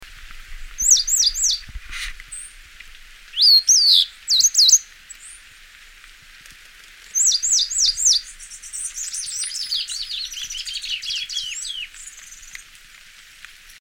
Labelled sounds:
Tricolored Brushfinch (Atlapetes tricolor)
- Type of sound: song
- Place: Urubamba, Cuzco, Peru
- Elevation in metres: 2400
- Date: 2016-09-25 13:30